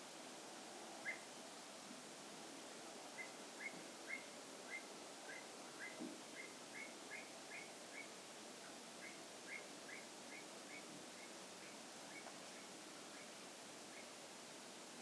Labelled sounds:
Pied Avocet (Recurvirostra avosetta)
- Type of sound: call, flight call, nocturnal flight call
- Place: Knott End-on-Sea, Fylde, Lancashire, England, United Kingdom
- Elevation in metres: 0
- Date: 2019-06-07 01:35